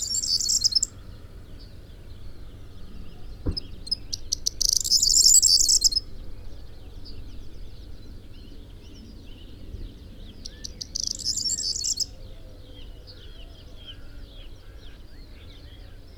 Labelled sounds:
Corn Bunting (Emberiza calandra)
- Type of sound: song